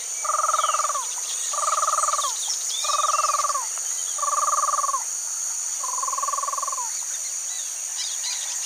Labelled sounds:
Ash-throated Crake (Mustelirallus albicollis)
- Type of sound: call
- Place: Río Guayuyaco, Vereda Nápoles, Colombia
- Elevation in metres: 320
- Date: 2017-02-11 06:30
- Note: Entre pastizales cerca a humedal, rodeado de potreros con comunicación a bosques de galería